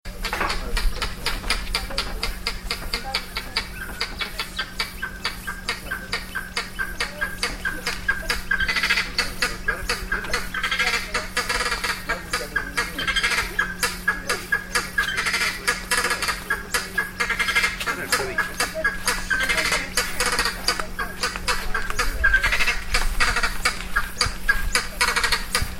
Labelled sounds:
Crested Guineafowl (Guttera pucherani)
- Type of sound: call
- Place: Emangusi (near Emfihlweni), North Uthungulu, KwaZulu-Natal, South Africa
- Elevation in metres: 70
- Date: 2016-01-12 18:00